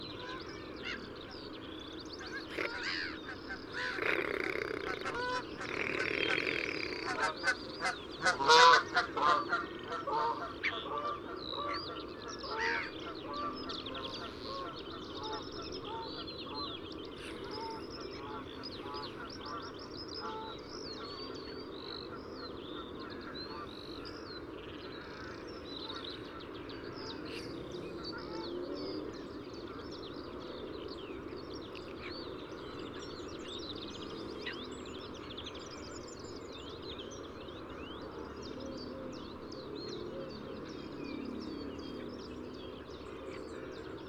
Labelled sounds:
Mute Swan (Cygnus olor)
- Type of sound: call
- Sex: female, male
- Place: Fareham District (near Warsash), Hampshire, England, United Kingdom
- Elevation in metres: 0
- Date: 2014-04-02 07:39
- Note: Mute swan soundscape ... high pass filter used ... parabolic ... noisy background ... male came out of the water ... went breast to breast with the female ... called ...which was rather lost as a pair of canadas flew past ... do not know whether this was aggression or affection ..?